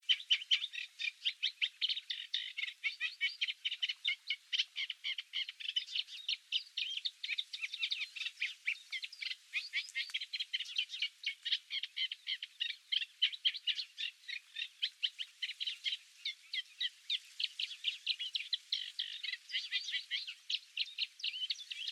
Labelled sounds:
Eurasian Reed Warbler (Acrocephalus scirpaceus)
- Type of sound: song
- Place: Réthoville, Manche, Normandie, France
- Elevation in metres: 0
- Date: 2018-05-19 09:00